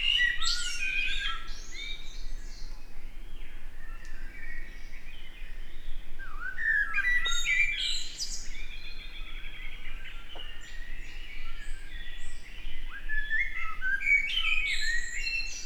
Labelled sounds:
Common Blackbird (Turdus merula)
- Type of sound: song